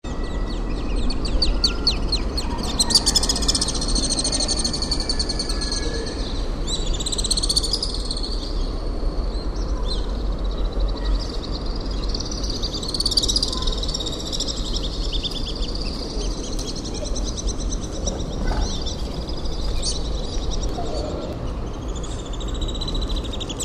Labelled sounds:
Alpine Swift (Tachymarptis melba)
- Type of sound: flight call
- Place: Cosenza, Cosenza, Calabria, Italy
- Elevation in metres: 200
- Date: 2015-07-09 19:00